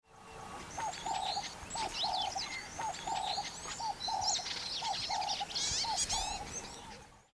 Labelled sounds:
Ring-necked Dove (Streptopelia capicola)
- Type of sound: song
- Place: Kerio Valley, Kenya
- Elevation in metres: 1100
- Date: 2012-03-02 09:00